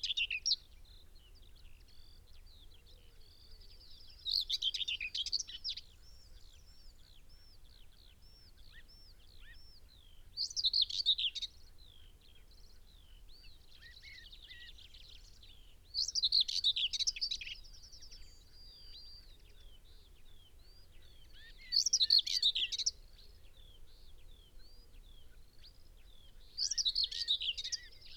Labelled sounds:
Common Whitethroat (Curruca communis)
- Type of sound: song